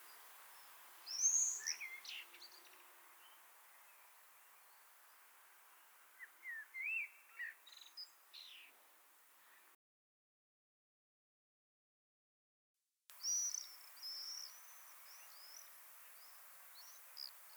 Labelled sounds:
Common Swift (Apus apus)
- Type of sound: flight call